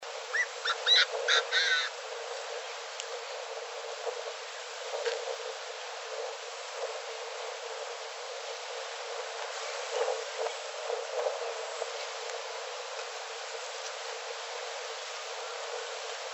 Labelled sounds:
Chinese Francolin (Francolinus pintadeanus)
- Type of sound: song
- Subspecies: pintadeanus
- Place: Hong Kong, Tai Mo Shan, Tsuen Wan District, New Territories, China
- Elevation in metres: 700
- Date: 2016-05-22 13:00